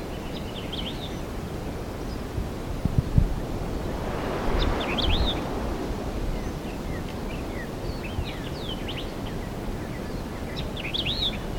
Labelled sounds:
White-eyed Vireo (Vireo griseus)
- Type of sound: song